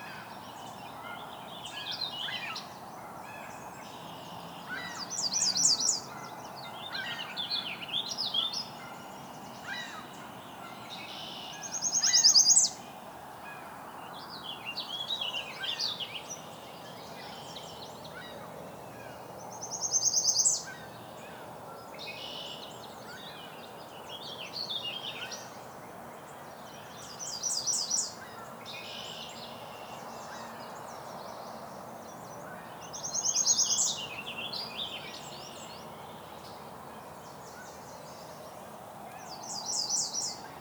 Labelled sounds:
American Redstart (Setophaga ruticilla)
- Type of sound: song